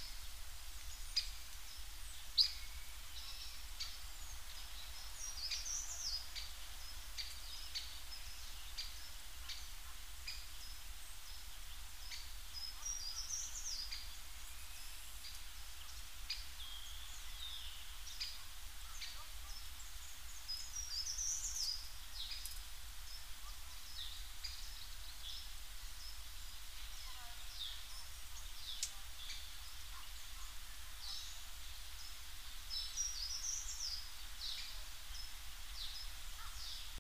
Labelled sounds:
Great Spotted Woodpecker (Dendrocopos major)
- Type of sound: call